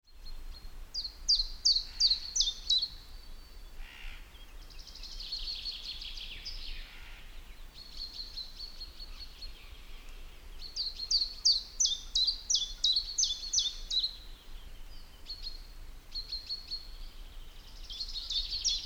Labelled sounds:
Common Chiffchaff (Phylloscopus collybita)
- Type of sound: song
- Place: Gmina Lipowiec Kościelny, mławski, mazowieckie, Poland
- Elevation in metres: 160
- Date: 2017-04-02 12:00